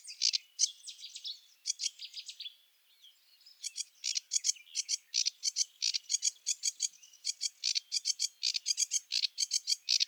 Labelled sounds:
Sedge Warbler (Acrocephalus schoenobaenus)
- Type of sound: song